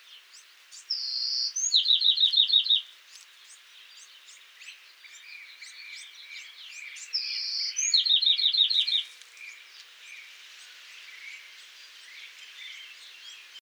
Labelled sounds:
Bewick's Wren (Thryomanes bewickii)
- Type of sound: song